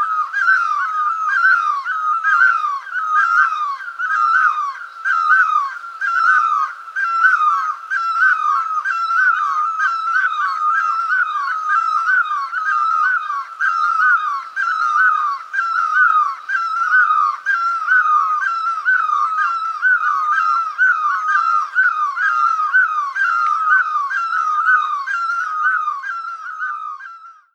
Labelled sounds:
Great Barbet (Psilopogon virens)
- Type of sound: song